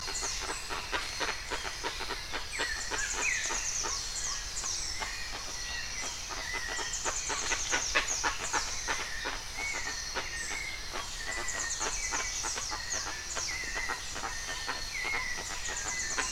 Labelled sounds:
Rusty-margined Guan (Penelope superciliaris)
- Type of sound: call
- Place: Boa Nova humid area, Bahia, Brazil
- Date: 2004-02-06 05:15
- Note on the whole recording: ID certainty 95%. (Archiv. tape 308 side B track 9 seq. B)